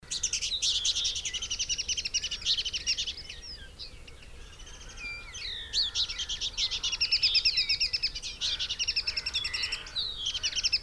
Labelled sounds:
Common Linnet (Linaria cannabina)
- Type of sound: call, song
- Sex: female, male
- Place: Ryedale District (near Helperthorpe), North Yorkshire, England, United Kingdom
- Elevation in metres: 80
- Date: 2012-04-25 07:15
- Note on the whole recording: Linnet flock soundscape ... not filtered ... parabolic ... flock calls then a few birds in song ... some pauses between calls and songs